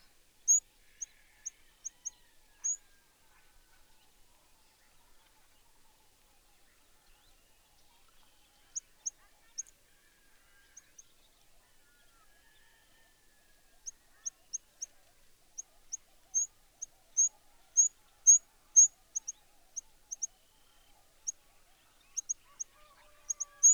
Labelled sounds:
Sennar Penduline Tit (Anthoscopus punctifrons)
- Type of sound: call